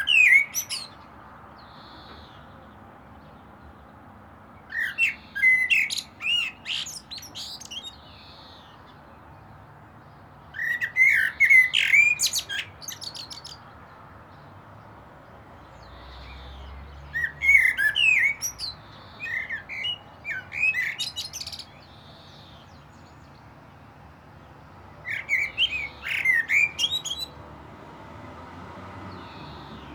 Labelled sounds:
Common Blackbird (Turdus merula)
- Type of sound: song